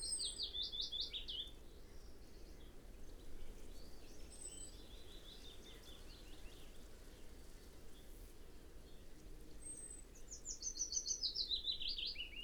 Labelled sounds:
Willow Warbler (Phylloscopus trochilus)
- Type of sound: song